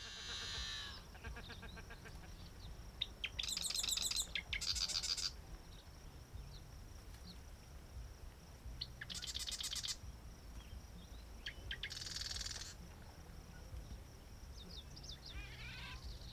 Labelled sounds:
Marsh Wren (Cistothorus palustris)
- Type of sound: song